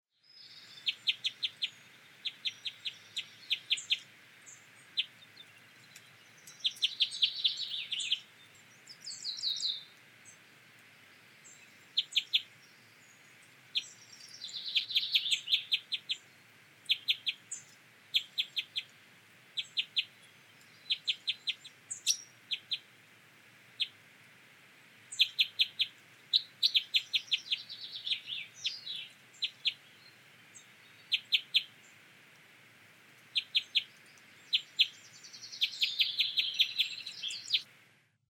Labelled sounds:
Red Crossbill (Loxia curvirostra)
- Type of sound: call
- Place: Arolla, Switzerland
- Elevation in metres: 2050
- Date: 2010-07-13 10:00
- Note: The two flight calls at 0:26.35 and 0:26.65 sec are a 'new' type that is provisionally called type CRS, according to Julien Rochefort. All the other calls are from an unknown type